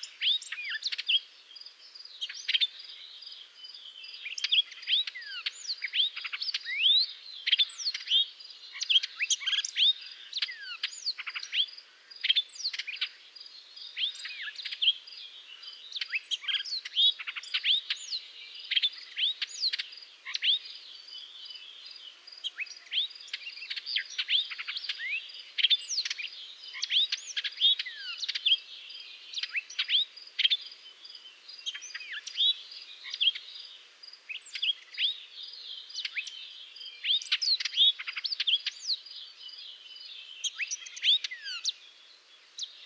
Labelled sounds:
Hooded Oriole (Icterus cucullatus)